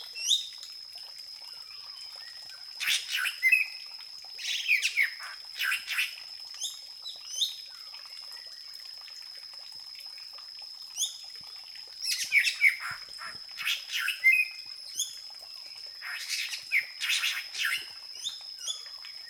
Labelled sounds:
Greater Racket-tailed Drongo (Dicrurus paradiseus)
- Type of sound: call